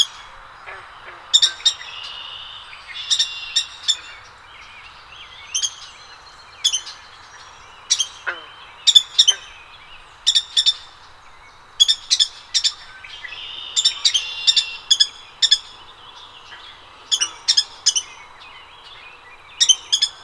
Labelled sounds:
Virginia Rail (Rallus limicola)
- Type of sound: call